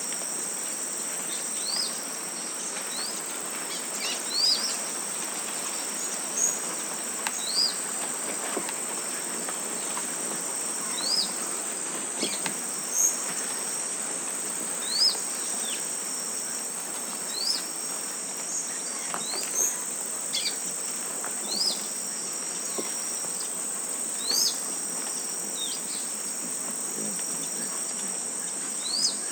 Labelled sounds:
Crimson-collared Tanager (Ramphocelus sanguinolentus)
- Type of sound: call